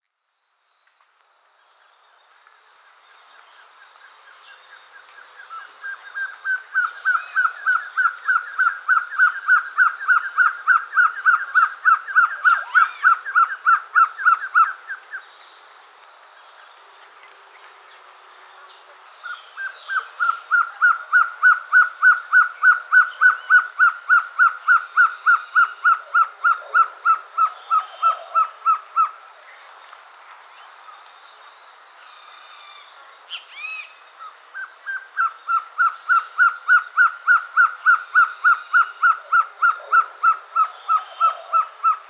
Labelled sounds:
Gartered Trogon (Trogon caligatus)
- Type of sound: song
- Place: Teribe River, Charagre, Panama
- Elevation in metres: 30
- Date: 2023-12-12 09:23